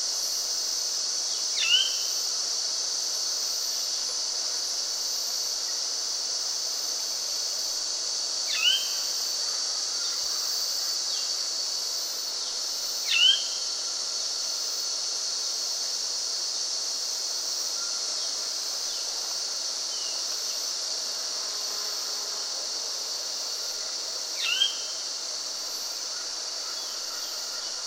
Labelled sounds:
Barred Cuckooshrike (Coracina lineata)
- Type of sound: call